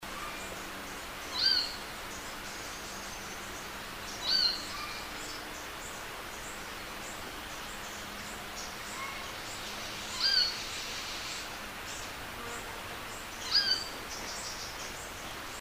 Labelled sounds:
Blue-capped Ifrit (Ifrita kowaldi)
- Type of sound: call
- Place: Kumul Lodge, Enga province, Papua New Guinea
- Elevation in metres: 2600
- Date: 2009-08-09 10:00